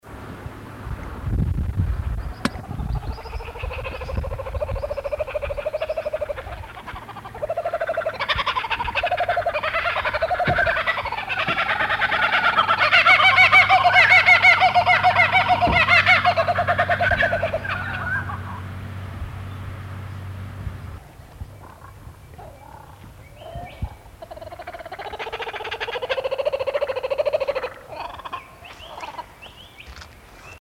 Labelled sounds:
Laughing Kookaburra (Dacelo novaeguineae)
- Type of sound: duet and call
- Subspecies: novaeguineae
- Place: Queensland: Brisbane Forest Park, ca. 20 km W Brisbane, Australia
- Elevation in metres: 130
- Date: 2006-11-17 13:10
- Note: Flew down and snatched a sandwich out of my hand! Tape ref. A 229-233, 241-242